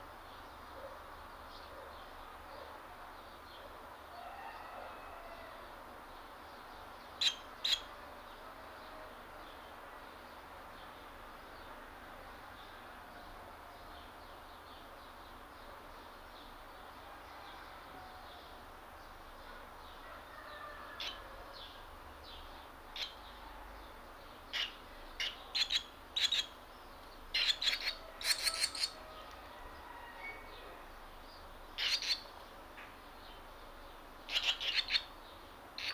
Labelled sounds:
Barn Swallow (Hirundo rustica)
- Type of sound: begging call